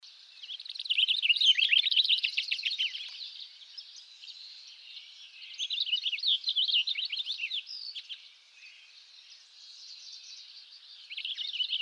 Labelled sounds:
Cassin's Finch (Haemorhous cassinii)
- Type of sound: song
- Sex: male
- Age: adult
- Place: Lower Penstemon CG, South Hills, Idaho, United States
- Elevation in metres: 2000
- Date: 2018-06-13 04:45
- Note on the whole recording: adult male from a high, exposed perch on a conifer